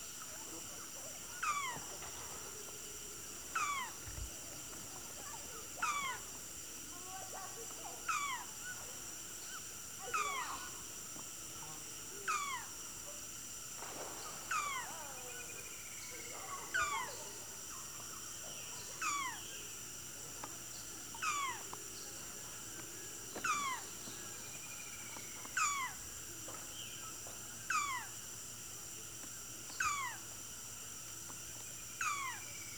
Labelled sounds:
Little Cuckoo (Coccycua minuta)
- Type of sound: song?